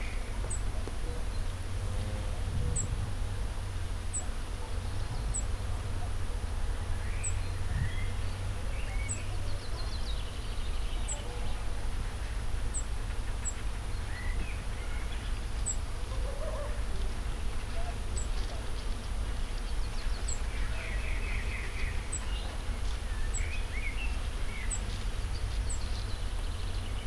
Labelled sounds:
Rock Bunting (Emberiza cia)
- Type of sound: call
- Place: Trento, Trentino, Trentino-Alto Adige, Italy
- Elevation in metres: 650
- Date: 2020-04-17 12:00